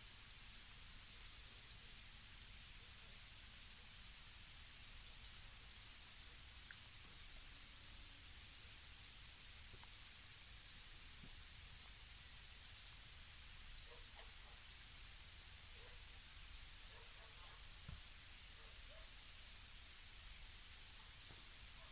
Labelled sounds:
Zitting Cisticola (Cisticola juncidis)